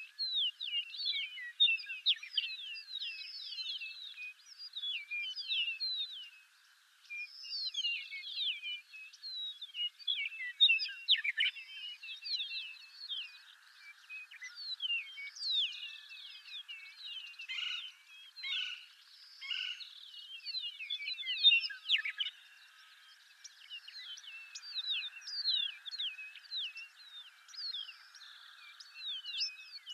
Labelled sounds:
Western Meadowlark (Sturnella neglecta)